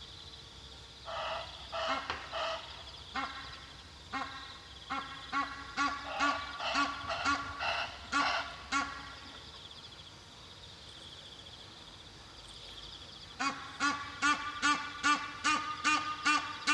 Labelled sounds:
Egyptian Goose (Alopochen aegyptiaca)
- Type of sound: call